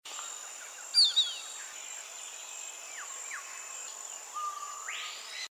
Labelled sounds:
Plumbeous Kite (Ictinia plumbea)
- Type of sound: call
- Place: Portillo, S of Iberia, Madre de Dios, Peru
- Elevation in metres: 300
- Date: 2011-11-18 09:50
- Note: Call from a bird that was chased out of the sky and into a tree at the edge of a pasture by a pair of Tyrannus. Two other Ictinias were already perched in the tree (were the Tyrannus trying to build up a collection?), but were silent